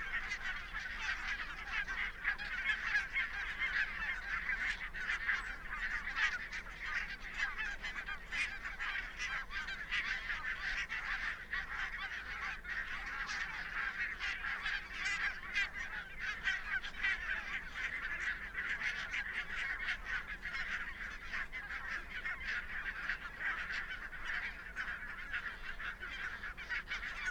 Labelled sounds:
Barnacle Goose (Branta leucopsis)